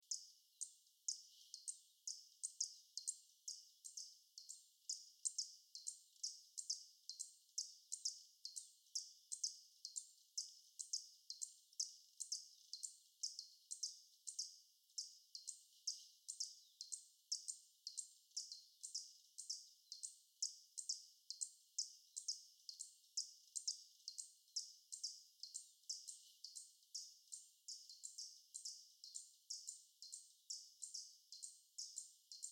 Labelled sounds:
Mexican Violetear (Colibri thalassinus)
- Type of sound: song
- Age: adult
- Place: Cañada de León, Santa Catarina Ixtepeji, Oaxaca, Mexico
- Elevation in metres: 2900
- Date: 2021-12-20 11:00